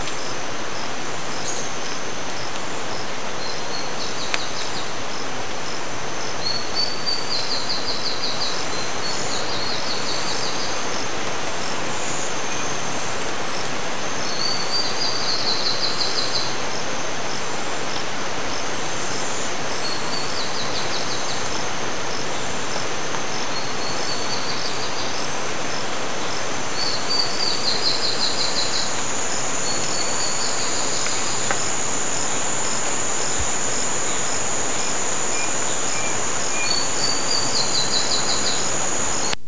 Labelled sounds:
Dull-mantled Antbird (Sipia laemosticta)